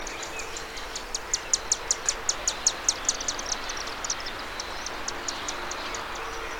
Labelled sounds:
Chimney Swift (Chaetura pelagica)
- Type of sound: call
- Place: Fort Smith, AR, United States
- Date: 1999-04-25 19:00
- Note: ID certainty 100%. (Archiv. tape 73 side A track 44 seq. A)